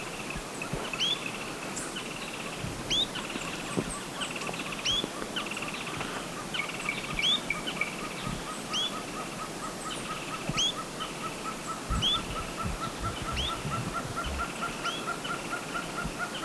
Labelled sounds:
Utcubamba Tapaculo (Scytalopus intermedius)
- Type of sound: song
- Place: Atalaya, Leimebamba, Amazonas, Peru
- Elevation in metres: 3500
- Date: 2002-07-19 11:49